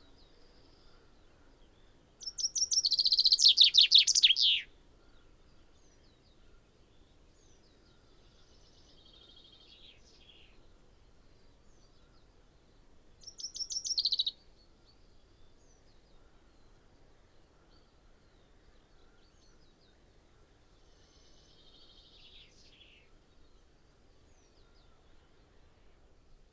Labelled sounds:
Common Chaffinch (Fringilla coelebs)
- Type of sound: song